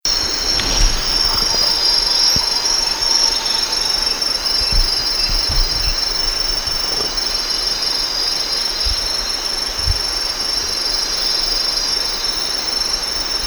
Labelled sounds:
Rufescent Screech Owl (Megascops ingens)
- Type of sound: duet, song
- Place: Apolo, Franz Tamayo, Departamento de La Paz, Bolivia
- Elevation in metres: 1600
- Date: 2020-02-04 20:25
- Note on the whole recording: It was distant but I think these are Koepcke's Screech-Owls. We heard them a few days later bit more south as well. Please confirm or tell me what they are. Thanks in advance. During a next visit we will spend more time on it if the whether coöperates